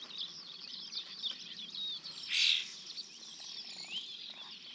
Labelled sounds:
Spotless Starling (Sturnus unicolor)
- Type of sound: call
- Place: Hoya de Huesca/Plana de Uesca (near Montmesa), Huesca, Aragón, Spain
- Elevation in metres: 420
- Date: 2022-05-22 19:00